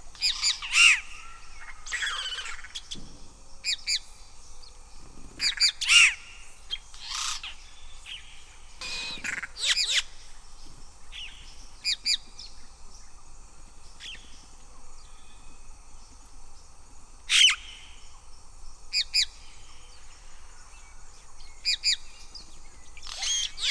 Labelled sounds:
Yellow-rumped Cacique (Cacicus cela)